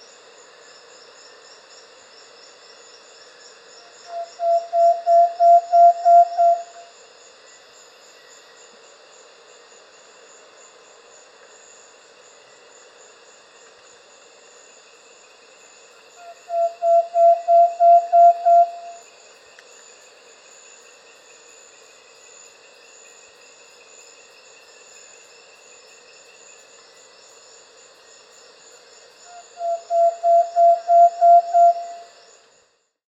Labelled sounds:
Thrush-like Antpitta (Myrmothera campanisona)
- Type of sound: song